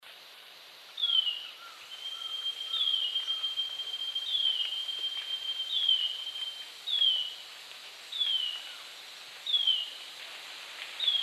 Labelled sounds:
Alagoas Antwren (Myrmotherula snowi)
- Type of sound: song
- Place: Estação Ecológica de Murici, Murici, Alagoas, Brazil
- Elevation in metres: 600
- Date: 2018-03-01 9:50